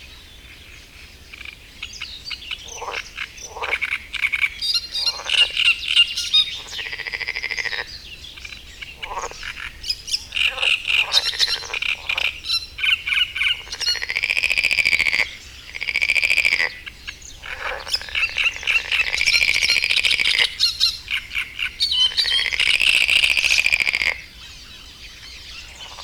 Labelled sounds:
Marsh Frog (Pelophylax ridibundus)
- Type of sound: advertisement call